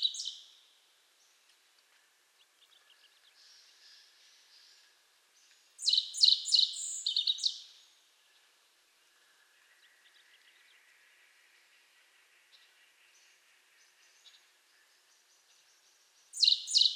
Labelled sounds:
Rusty Sparrow (Aimophila rufescens)
- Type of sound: song